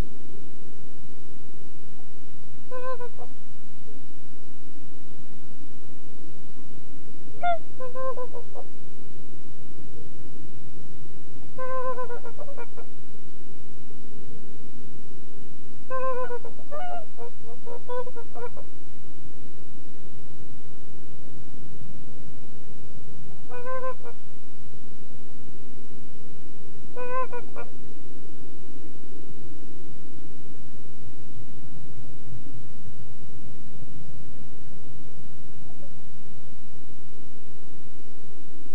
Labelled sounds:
Whooper Swan (Cygnus cygnus)
- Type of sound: call